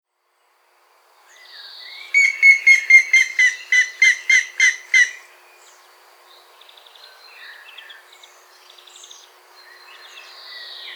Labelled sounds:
Grey-headed Woodpecker (Picus canus)
- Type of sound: song
- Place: Naturpark Stromberg-Heuchelberg, Baden-Württemberg, Germany
- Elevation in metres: 360
- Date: 2014-05-20